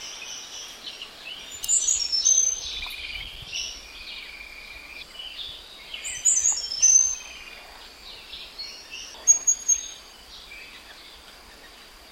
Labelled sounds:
Damar Flycatcher (Ficedula henrici)
- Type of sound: song
- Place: Damar Island, Southwest Maluku, Indonesia
- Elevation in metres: 320
- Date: 2014-10-16 09:30